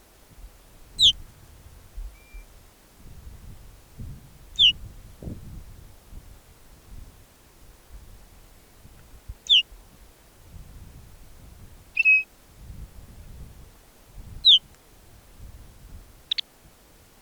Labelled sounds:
Lapland Longspur (Calcarius lapponicus)
- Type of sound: call
- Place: Utsjoki, Pohjois-Lappi, Lapland, Finland
- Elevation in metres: 340
- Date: 2015-07-01 22:00